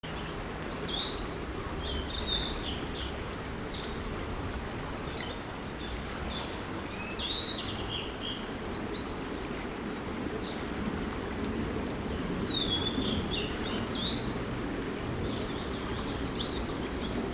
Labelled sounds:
Asian Stubtail (Urosphena squameiceps)
- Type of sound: song
- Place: Mikhaylovskiy rayon, Primorskiy kray, Russian Federation
- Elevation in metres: 260
- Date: 2016-05-13 07:00